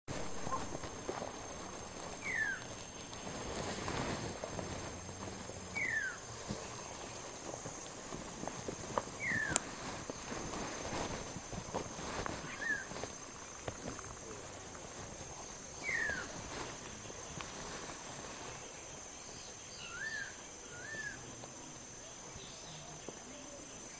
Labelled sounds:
Red-throated Alethe (Chamaetylas poliophrys)
- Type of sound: call
- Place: School Trail, Ruhija, Bwindi Impenetrable Forest, Uganda
- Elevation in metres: 2300
- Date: 2014-06-06 17:00